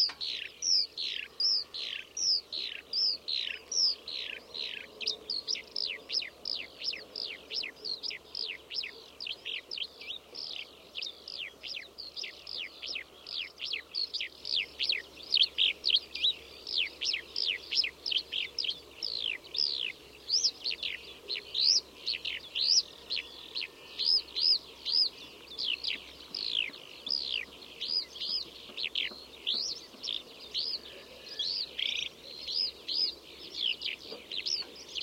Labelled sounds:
Oriental Skylark (Alauda gulgula)
- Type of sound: song